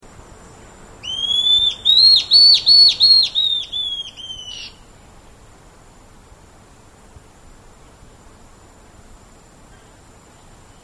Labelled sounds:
Hairy-crested Antbird (Rhegmatorhina melanosticta)
- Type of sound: song
- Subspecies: purusiana
- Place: Serranía Pilón, Pilón Lajas Biosphere Reserve, Beni, Bolivia
- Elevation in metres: 350
- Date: 1998-02-04 17:36
- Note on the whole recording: After playback. At 450 m. LNS #87811 (part of)